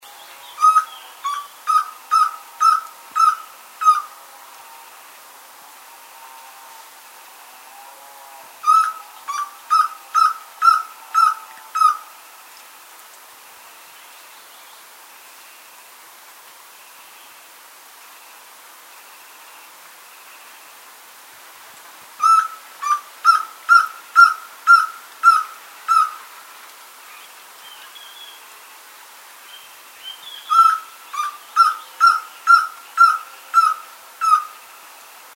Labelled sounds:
Pale-billed Antpitta (Grallaria carrikeri)
- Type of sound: song
- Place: Rio Chido Trail above La Florida, Amazonas, Peru
- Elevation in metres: 2800
- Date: 2005-07-12 10:00